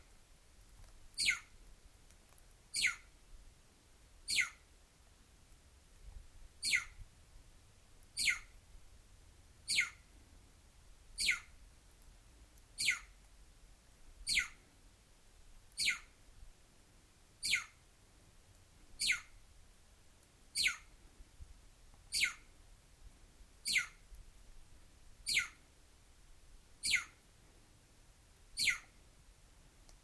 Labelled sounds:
Tawny Antpitta (Grallaria quitensis)
- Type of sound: call